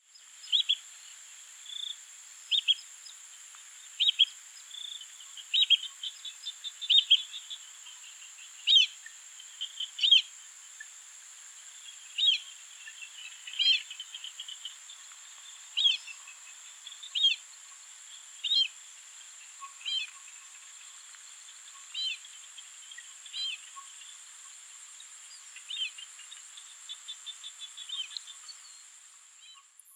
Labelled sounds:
Black-winged Stilt (Himantopus himantopus)
- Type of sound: flight call
- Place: Pha Pong, Bolikhamsai, Laos
- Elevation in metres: 150
- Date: 2023-09-03 18:30